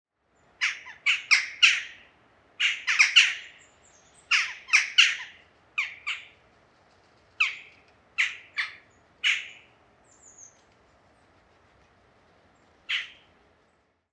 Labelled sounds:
Western Jackdaw (Coloeus monedula)
- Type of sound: call
- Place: Baggböle, Umeå, Västerbottens län, Sweden
- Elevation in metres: 10
- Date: 2022-11-15 09:00